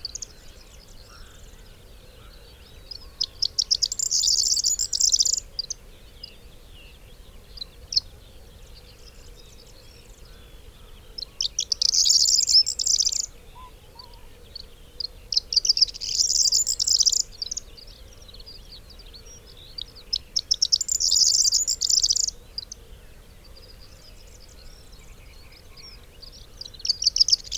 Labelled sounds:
Corn Bunting (Emberiza calandra)
- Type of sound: song